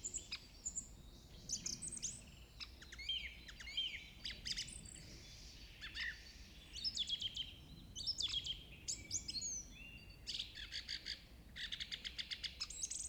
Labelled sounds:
Song Thrush (Turdus philomelos)
- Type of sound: song